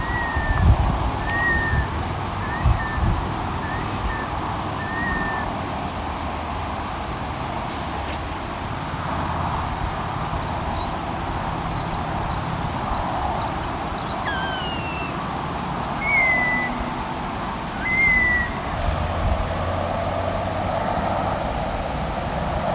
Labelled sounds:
Grey Hawk (Buteo plagiatus)
- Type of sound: call
- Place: 'Secret Ponds', Jack Burden Rd., Wickenburg, Maricopa County, Arizona, United States
- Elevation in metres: 650
- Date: 2019-03-25 17:00
- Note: Recorded with iPhone XR. Amplification and high pass filter used in Audacity